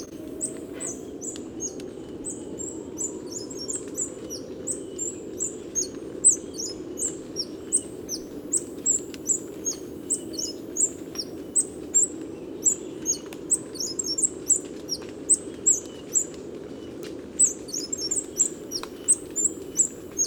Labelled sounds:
Stripe-throated Hermit (Phaethornis striigularis)
- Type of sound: song
- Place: Mundo Nuevo, Coatzacoalcos Municipality, Veracruz, Mexico
- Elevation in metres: 20
- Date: 2015-06-09 08:00